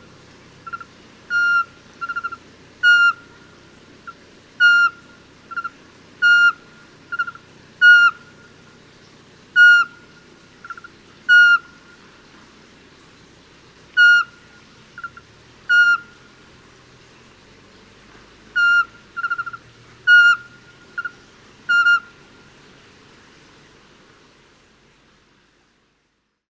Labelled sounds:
Eurasian Pygmy Owl (Glaucidium passerinum)
- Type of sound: song